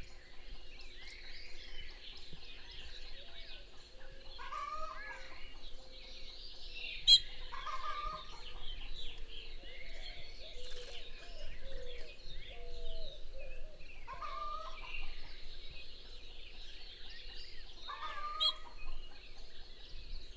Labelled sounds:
Hooded Oriole (Icterus cucullatus)